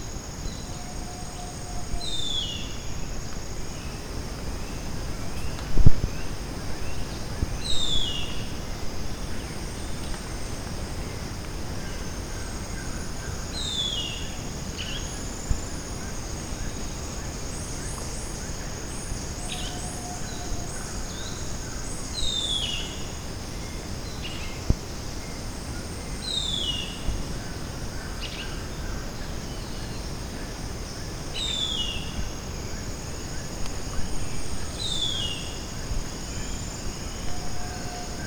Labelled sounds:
Black-faced Hawk (Leucopternis melanops)
- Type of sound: song